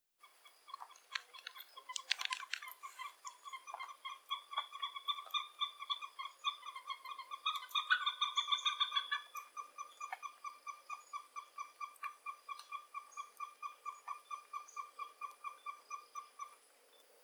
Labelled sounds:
Oriental Pied Hornbill (Anthracoceros albirostris)
- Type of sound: call
- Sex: female, male
- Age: adult
- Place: Singapore
- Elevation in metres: 0
- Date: 2023-09-09 12:00
- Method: in the hand
- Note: A pair of hornbills dueting. The base vocalization is the female